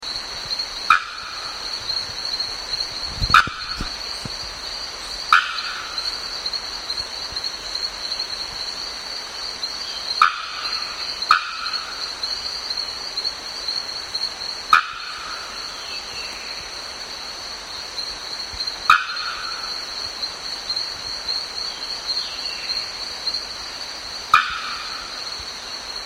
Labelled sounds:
Bearded Bellbird (Procnias averano)
- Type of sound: call
- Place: Asa Wright Nature Center, Trinidad & Tobago
- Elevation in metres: 500
- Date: 2008-07-25 9:15
- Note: A cleaner recoridng of a single bird